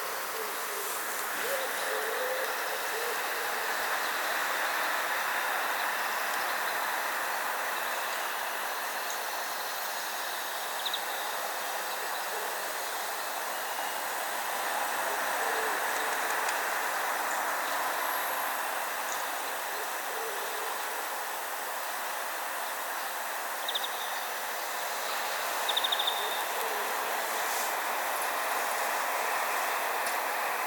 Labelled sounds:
Common Wood Pigeon (Columba palumbus)
- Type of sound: call